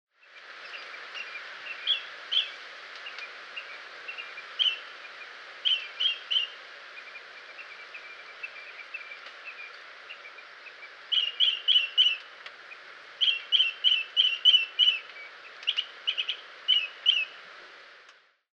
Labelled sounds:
Chestnut-headed Bee-eater (Merops leschenaulti)